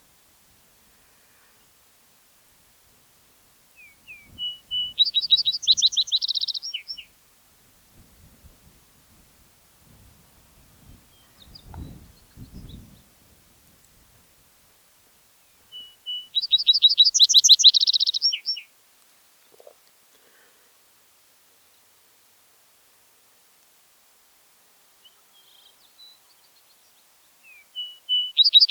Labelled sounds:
Vesper Sparrow (Pooecetes gramineus)
- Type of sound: song
- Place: Reed Flat Inyo County, California, United States
- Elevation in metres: 3100
- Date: 2020-05-28 10:30